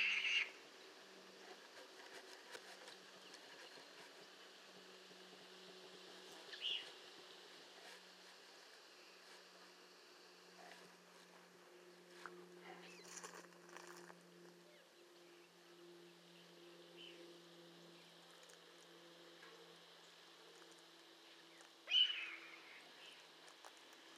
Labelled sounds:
Red-tailed Hawk (Buteo jamaicensis)
- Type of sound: call